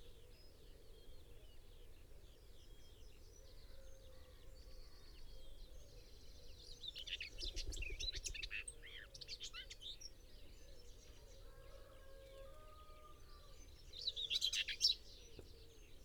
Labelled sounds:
Common Whitethroat (Curruca communis)